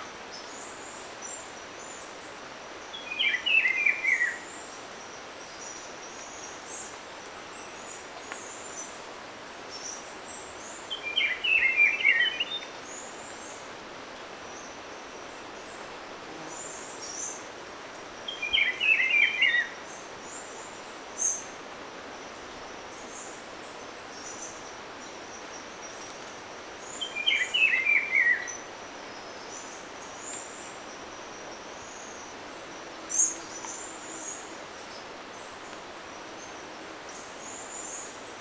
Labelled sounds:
Black-billed Peppershrike (Cyclarhis nigrirostris)
- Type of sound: song